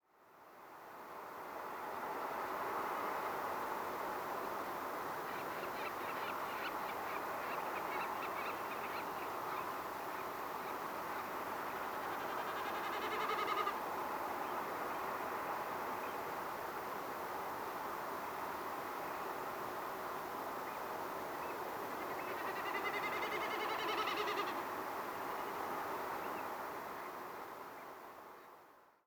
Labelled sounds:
Common Snipe (Gallinago gallinago)
- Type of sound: drumming, song
- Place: Village Bay (Bagh a Baile), Hirta, St Kilda Archipelago, United Kingdom
- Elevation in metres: 30
- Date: 2022-05-06 23:22